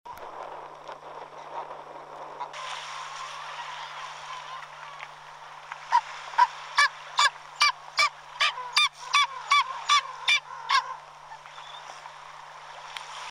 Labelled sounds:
Brown Skua (Stercorarius antarcticus)
- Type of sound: call
- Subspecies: lonnbergi
- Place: Macquarie Island, Australia
- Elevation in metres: 1
- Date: 2000-11-29